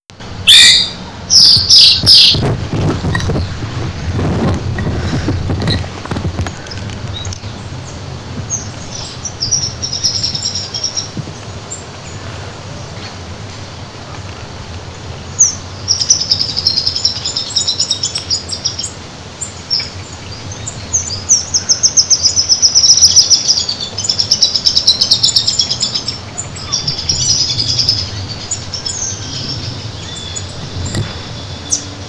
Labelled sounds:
Buff-fronted Foliage-gleaner (Dendroma rufa)
- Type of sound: song
- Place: Fila De Mariches (near Parroquia La Dolorita), Sucre, Distrito Capital, Venezuela
- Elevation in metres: 1200
- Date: 2024-01-19 09:30